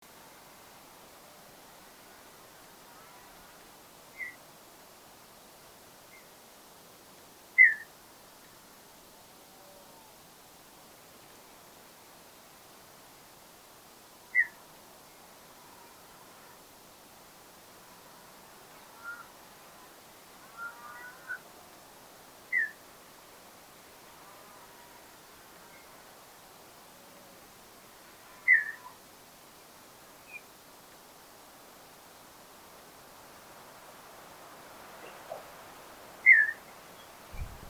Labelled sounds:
Mountain Bluebird (Sialia currucoides)
- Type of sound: call
- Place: Opal City, Crooked River National Grasslands, Jefferson County, Oregon, United States
- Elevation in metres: 950
- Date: 2018-06-09 14:48